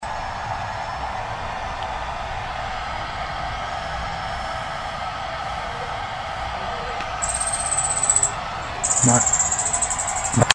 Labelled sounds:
Pearled Treerunner (Margarornis squamiger)
- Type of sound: call
- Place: Parque Nacional Natural Chingaza, Cundinamarca, Colombia
- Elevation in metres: 3000
- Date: 2012-12-10 08:00